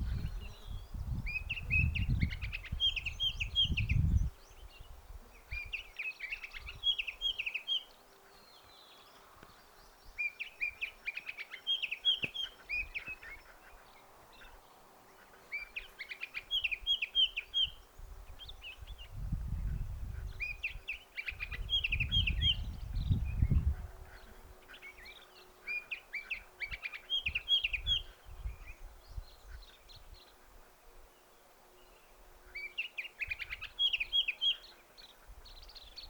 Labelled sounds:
Layard's Warbler (Curruca layardi)
- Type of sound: call